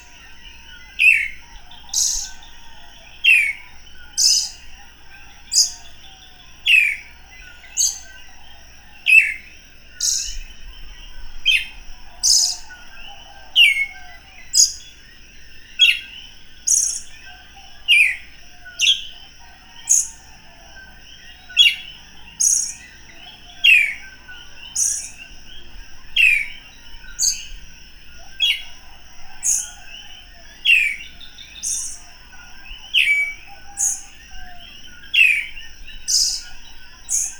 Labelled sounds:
Red-legged Thrush (Turdus plumbeus)
- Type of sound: song